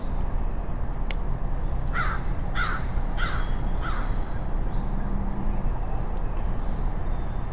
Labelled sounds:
American Crow (Corvus brachyrhynchos)
- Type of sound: call
- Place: Asheville, Buncombe County, North Carolina, United States
- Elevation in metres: 750
- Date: 2021-02-15 07:00